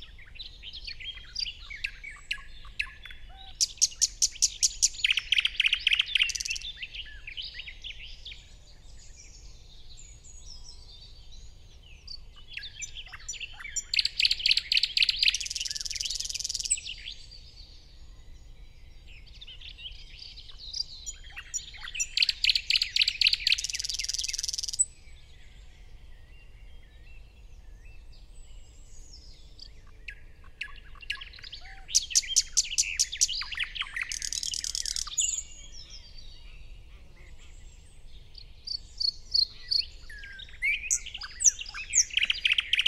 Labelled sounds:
Thrush Nightingale (Luscinia luscinia)
- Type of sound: song